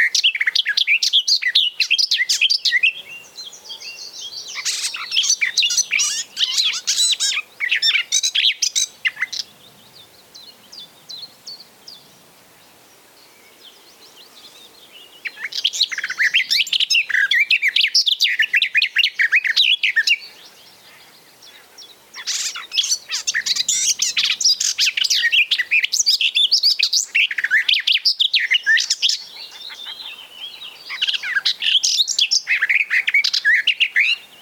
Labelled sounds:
Garden Warbler (Sylvia borin)
- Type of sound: song